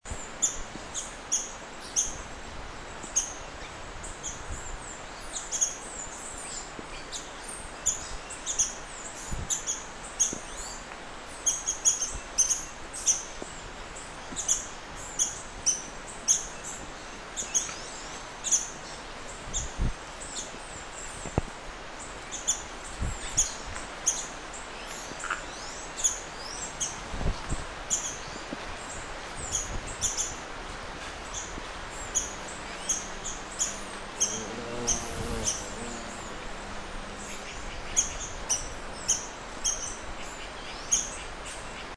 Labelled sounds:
Seven-colored Tanager (Tangara fastuosa)
- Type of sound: call
- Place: Serraria, Paraiba, Brazil
- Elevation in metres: 380
- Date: 2006-12-31 16:30
- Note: a group of four, in an atlantic forest patch